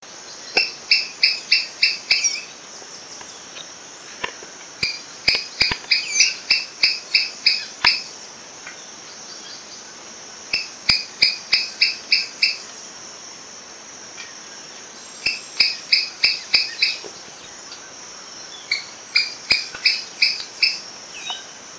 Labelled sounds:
Helmeted Pygmy Tyrant (Lophotriccus galeatus)
- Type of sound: song
- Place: Presidente Figueiredo, Amazonas, Brazil
- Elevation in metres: 70
- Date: 2019-08-02 7:46